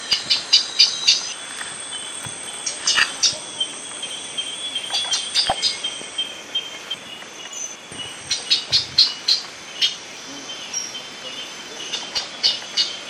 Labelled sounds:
Wedge-billed Woodcreeper (Glyphorynchus spirurus)
- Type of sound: song
- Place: Manaus, Amazonas, Brazil
- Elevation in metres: 110
- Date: 2019-07-30 11:54